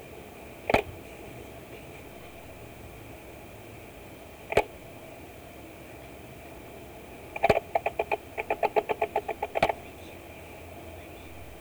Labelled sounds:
Poecilimon martinae